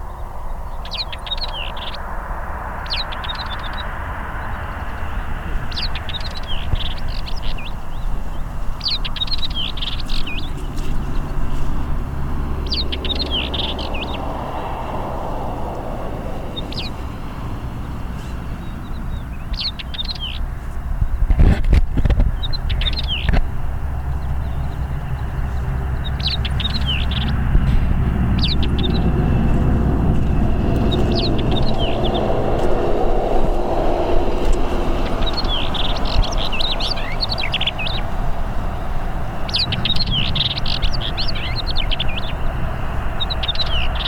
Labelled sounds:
Northern Wheatear (Oenanthe oenanthe)
- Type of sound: song
- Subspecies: seebohmi
- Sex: male
- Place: Ifrane Province, Fez-Meknès, Morocco
- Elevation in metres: 2100
- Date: 2018-04-04 09:30
- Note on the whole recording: adult male bird singing (incl. song flight), same bird as XC410657